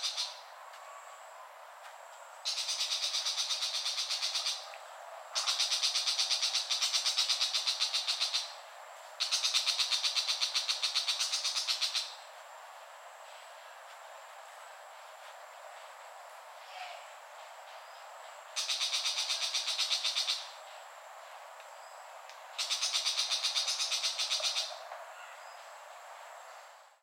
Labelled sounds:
Tiger Shrike (Lanius tigrinus)